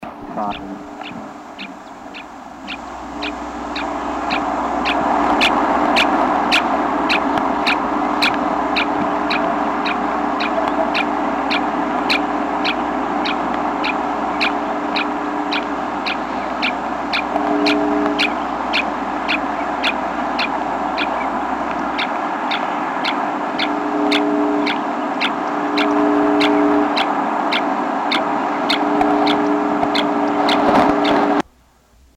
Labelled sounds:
Jalca Tapaculo (Scytalopus frankeae)
- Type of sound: song
- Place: Junín: Andamarca road (offroad from Huancayo-Satipo road), Peru
- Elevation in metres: 4000
- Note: Bunch grass and many boulders